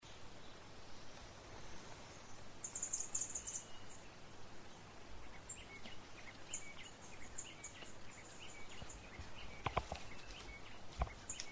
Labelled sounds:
Blue-winged Mountain Tanager (Anisognathus somptuosus)
- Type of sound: call
- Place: below Abra Patricia, Peru
- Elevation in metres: 1840
- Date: 2006-06-05 09:00